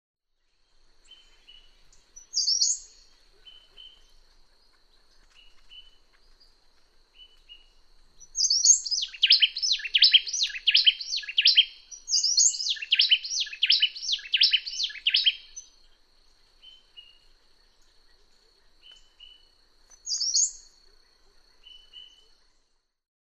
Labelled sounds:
Cabanis's Wren (Cantorchilus modestus)
- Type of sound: song
- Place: Finca Rubel Chaim, Alta Verapaz, Guatemala
- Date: 2024-02-18 07:00